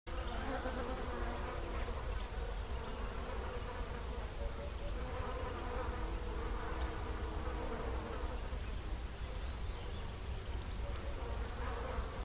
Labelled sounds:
Eurasian Hoopoe (Upupa epops)
- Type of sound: begging call
- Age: juvenile
- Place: la lantejuela, sevilla, andalucía, Spain
- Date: 2016-04-07
- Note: El lugar es un mosaico de barbechos, trigales y olivar de secano salpicado por algún arroyo y laguna